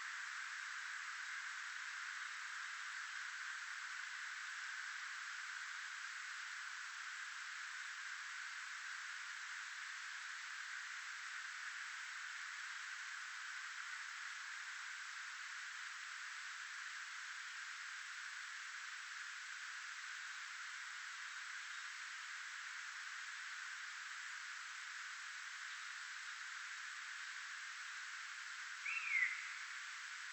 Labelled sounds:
Eurasian Jay (Garrulus glandarius)
- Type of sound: call